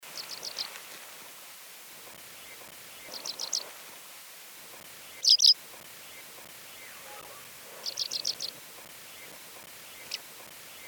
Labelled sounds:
African Pipit (Anthus cinnamomeus)
- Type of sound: call
- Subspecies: lacuum
- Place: Maasai Mara National Reserve, Kenya
- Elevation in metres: 1600
- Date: 2018-11-26 10:22